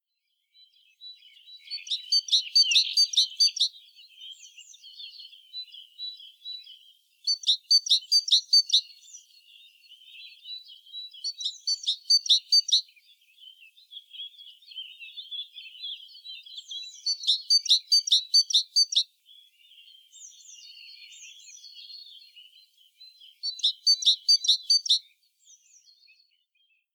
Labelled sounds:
Great Tit (Parus major)
- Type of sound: song
- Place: Châtenois, Bas-Rhin, Alsace, France
- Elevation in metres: 200
- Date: 2017-04-16 16:56